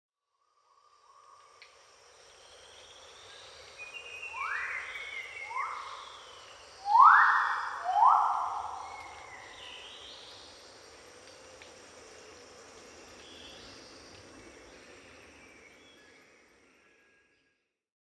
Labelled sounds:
Magnificent Riflebird (Ptiloris magnificus)
- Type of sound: song
- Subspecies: magnificus
- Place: near Malagufuk, Klasow Valley, Sorong, Papua Barat, Indonesia
- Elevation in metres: 100
- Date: 2019-08-17 16:00